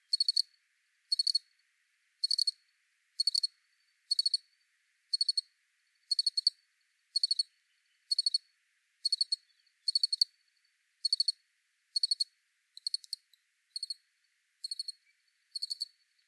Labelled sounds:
Field Cricket (Gryllus campestris)
- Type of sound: calling song
- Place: Wenzlow (LDS) (near Heidesee), Brandenburg, Germany
- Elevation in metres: 40
- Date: 2023-05-20 02:23